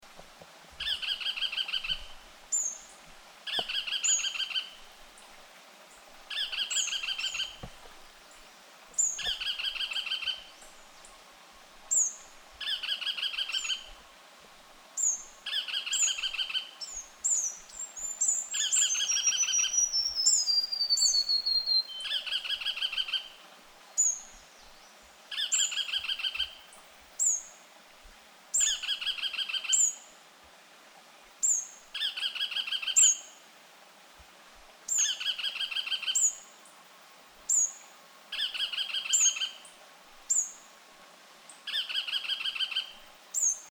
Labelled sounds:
White-eyed Foliage-gleaner (Automolus leucophthalmus)
- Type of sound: call
- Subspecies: sulphurascens
- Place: Monte Alegre, Telêmaco Borba, Paraná, Brazil
- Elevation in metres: 850
- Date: 2013-02-27 06:30